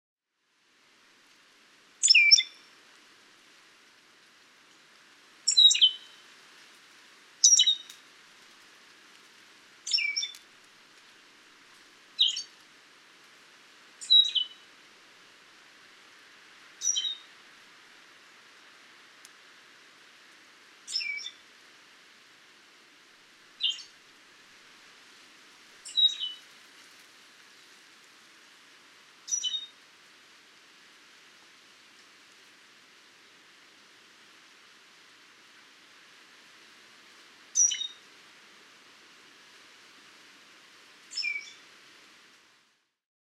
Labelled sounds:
Large-footed Finch (Pezopetes capitalis)
- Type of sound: song
- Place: Sendero los Quetzales (Cerro Punta side), Panama
- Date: 2015-03-02 10:00